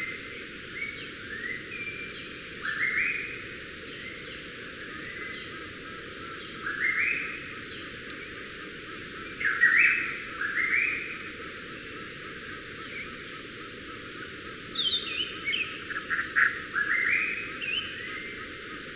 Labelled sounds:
Fülleborn's Boubou (Laniarius fuelleborni)
- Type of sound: call